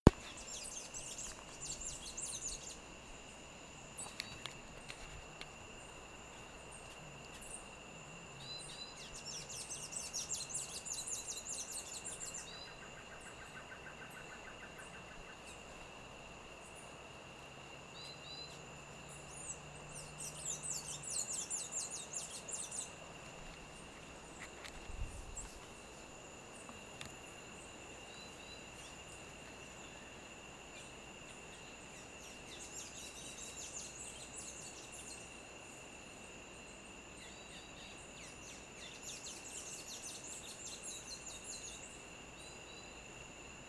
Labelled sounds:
Blue-grey Tanager (Thraupis episcopus)
- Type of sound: call
- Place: Talari Lodge, Costa Rica
- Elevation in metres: 700
- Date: 2019-03-08 15:00